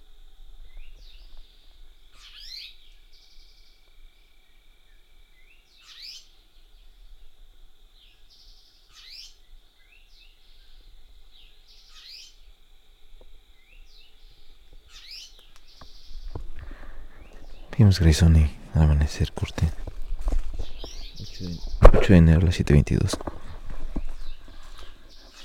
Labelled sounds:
Spotted Towhee (Pipilo maculatus)